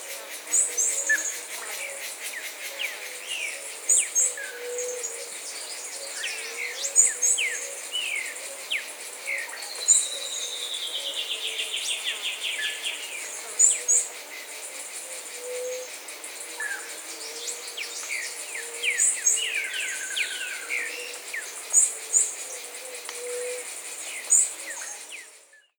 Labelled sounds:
White-shouldered Tanager (Loriotus luctuosus)
- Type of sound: call, song
- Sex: male
- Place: Mana Dulce, Cundinamarca, Colombia
- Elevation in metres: 380
- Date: 2020-04-14 10:00